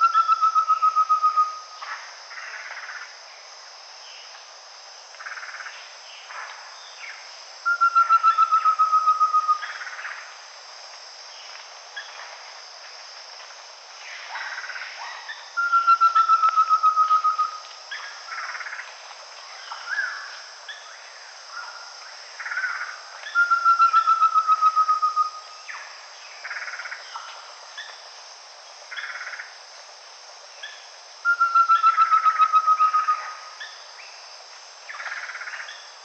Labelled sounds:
Amazonian Pygmy Owl (Glaucidium hardyi)
- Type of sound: song